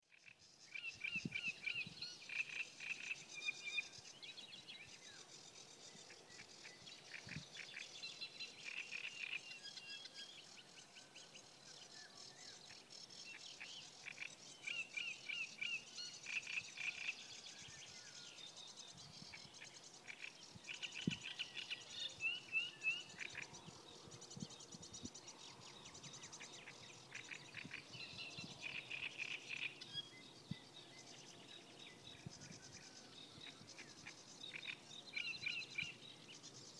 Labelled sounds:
Great Reed Warbler (Acrocephalus arundinaceus)
- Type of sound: song
- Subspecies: arundinaceus
- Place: Lanžhot, Břeclav District, South Moravian Region, Czech Republic
- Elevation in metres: 150
- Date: 2016-05-14 8:45
- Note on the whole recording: A few cuts made in the recording